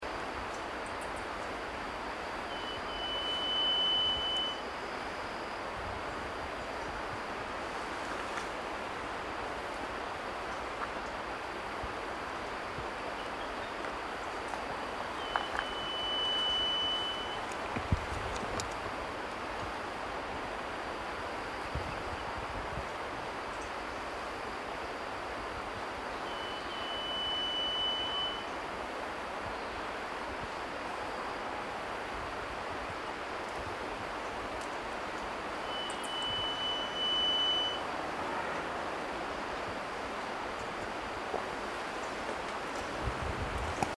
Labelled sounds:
Wattled Ploughbill (Eulacestoma nigropectus)
- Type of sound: song
- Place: "Ambua Lodge" area, Southern Highlands Province, Papua New Guinea
- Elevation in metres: 2080
- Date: 1996-08-10 16:20
- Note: Bamboo-shaded forest. Reference: NG4: 1:26:50-1:27:40